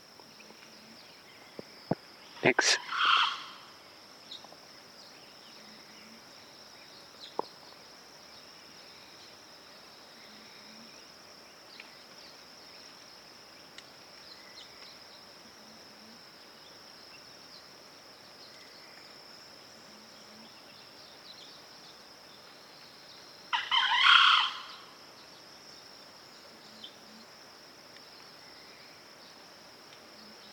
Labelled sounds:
Green Junglefowl (Gallus varius)
- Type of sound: call
- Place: Waigete, Kabupaten Sikka, Nusa Tenggara Timur, Indonesia
- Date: 1998-09-15